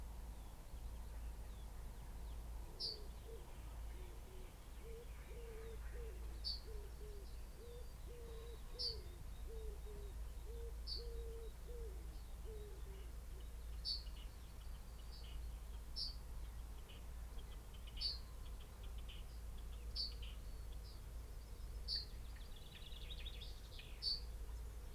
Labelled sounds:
Yellowhammer (Emberiza citrinella)
- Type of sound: call
- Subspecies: citrinella
- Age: adult
- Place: Ryedale District (near West Lutton), North Yorkshire, England, United Kingdom
- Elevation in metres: 90
- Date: 2021-04-10 07:42
- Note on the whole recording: Yellowhammer call ... dpa 4060s clipped to bag to Zoom H5 ... unedited unattended recording ... background noise